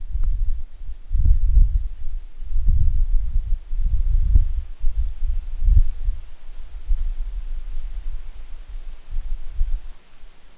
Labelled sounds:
Checker-throated Stipplethroat (Epinecrophylla fulviventris)
- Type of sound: call
- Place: El Valle-Utría National Park Trail, Colombia
- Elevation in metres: 100
- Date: 2017-03-29 10:15